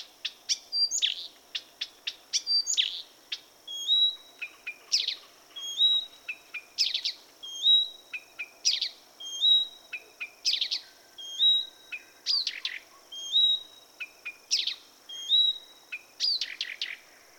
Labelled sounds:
Blyth's Reed Warbler (Acrocephalus dumetorum)